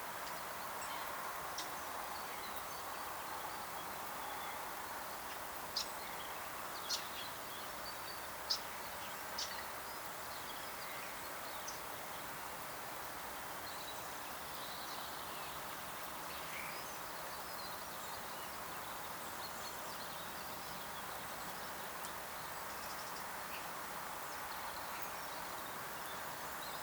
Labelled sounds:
Common Starling (Sturnus vulgaris)